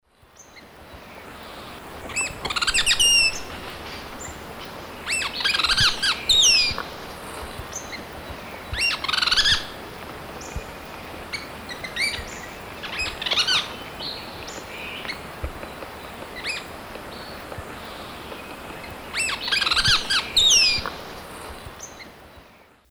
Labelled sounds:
One-colored Becard (Pachyramphus homochrous)
- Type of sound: call
- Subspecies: homochrous
- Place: Loja: 'Reserva Jorupe' ca. 4 km E Macará, Ecuador
- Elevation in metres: 600
- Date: 1997-09-11